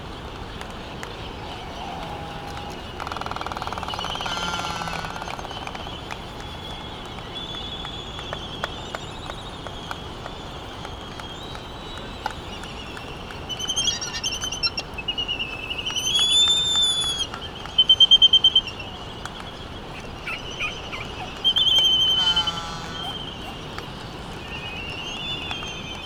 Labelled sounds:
Laysan Albatross (Phoebastria immutabilis)
- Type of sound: display